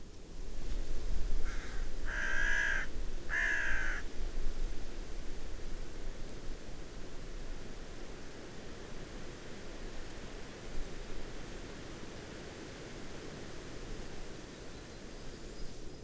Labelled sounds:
Carrion Crow (Corvus corone)
- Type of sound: call
- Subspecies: corone
- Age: adult, juvenile
- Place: Ryedale District (near West Lutton), North Yorkshire, England, United Kingdom
- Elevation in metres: 90
- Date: 2022-07-13 07:19